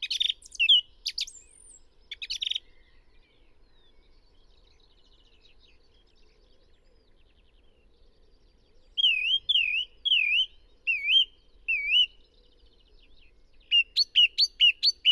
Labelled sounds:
Song Thrush (Turdus philomelos)
- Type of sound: song